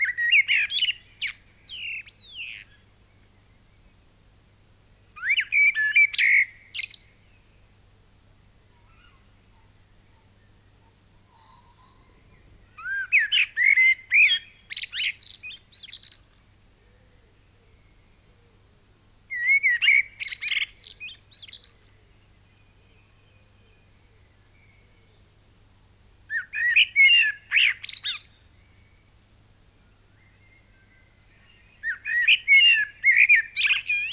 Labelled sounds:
Common Blackbird (Turdus merula)